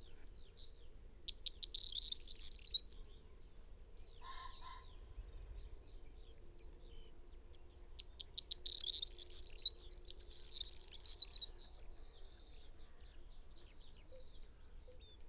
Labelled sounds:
Corn Bunting (Emberiza calandra)
- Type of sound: song